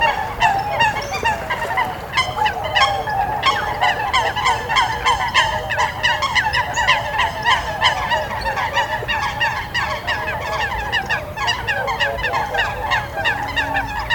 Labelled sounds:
Whooper Swan (Cygnus cygnus)
- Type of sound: call
- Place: Konstanz, Freiburg, Baden-Württemberg, Germany
- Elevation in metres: 400
- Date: 2021-01-30 11:05
- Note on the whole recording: Hunderte von Singschwänen am Deutschen Ufer. Ich mache diese Aufnahme von der Schweizer Seite her. Die Blässhühner geben dabei leider Vollgas, so dass man die Schwäne nur schwach hört